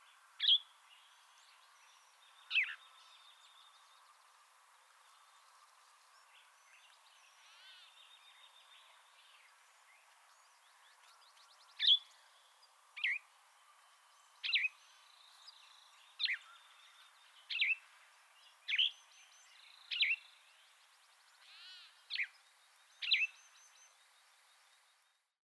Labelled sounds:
Grey Vireo (Vireo vicinior)
- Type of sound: song